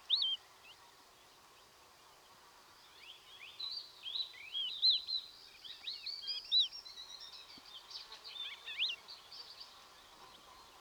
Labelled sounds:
Thekla's Lark (Galerida theklae)
- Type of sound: song